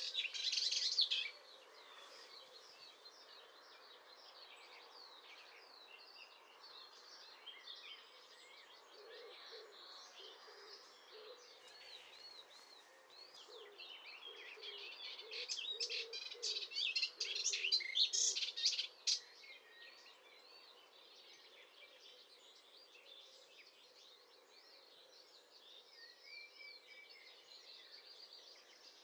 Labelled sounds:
Melodious Warbler (Hippolais polyglotta)
- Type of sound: song